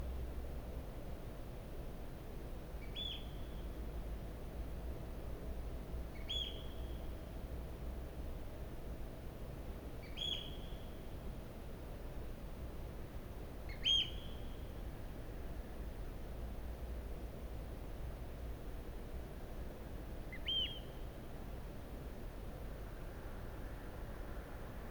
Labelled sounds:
Eurasian Oystercatcher (Haematopus ostralegus)
- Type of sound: call
- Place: Sevenum, Horst aan de Maas, Limburg, Netherlands
- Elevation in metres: 30
- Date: 2020-04-08 02:00